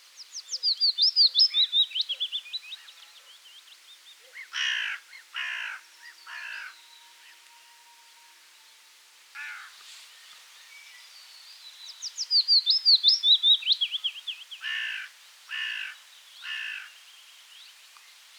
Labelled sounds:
Willow Warbler (Phylloscopus trochilus)
- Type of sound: song